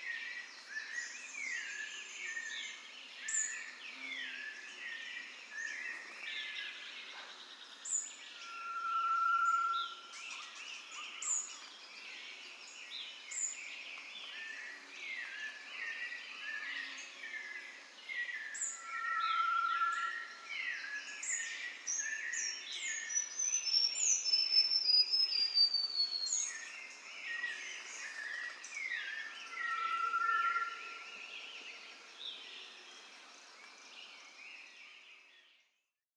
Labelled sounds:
Solitary Tinamou (Tinamus solitarius)
- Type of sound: song